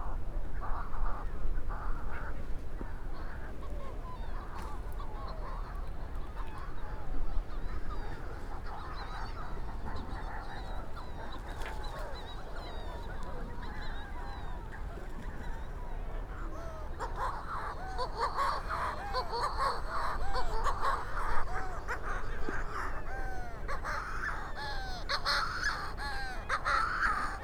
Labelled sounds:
Manx Shearwater (Puffinus puffinus)